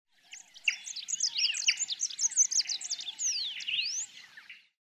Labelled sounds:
White-bellied Canary (Crithagra dorsostriata)
- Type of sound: song
- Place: South of Yabello, Ethiopia
- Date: 2015-12-15 7:00